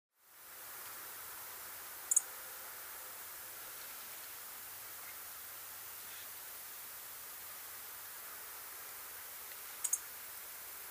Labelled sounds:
Dark-eyed Junco (Junco hyemalis)
- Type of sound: call
- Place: Forest Road 152 area, off of Gunflint Trail, Superior National Forest (near Grand Marais), Cook County, Minnesota, United States
- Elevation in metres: 550
- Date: 2014-10-27 18:32
- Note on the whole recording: it approached bird seed while calling, it saw me and made loud calls, it called as it left, it never ate